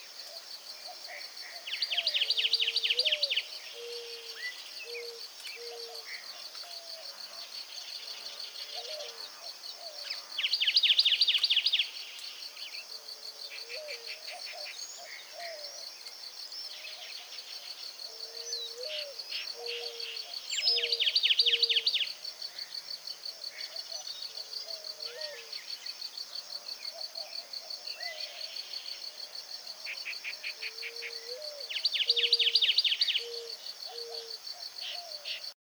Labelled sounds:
Canyon Towhee (Melozone fusca)
- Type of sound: song